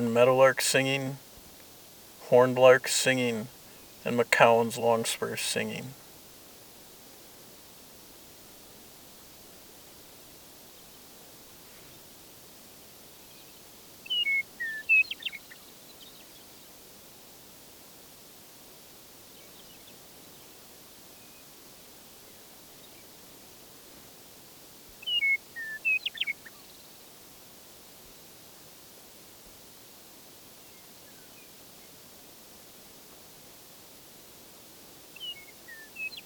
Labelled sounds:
Western Meadowlark (Sturnella neglecta)